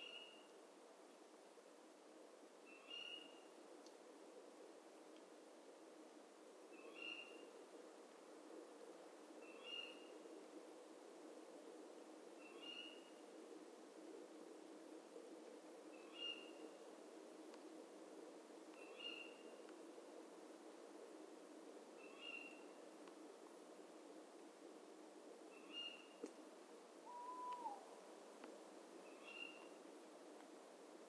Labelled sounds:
Tawny Owl (Strix aluco)
- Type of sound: call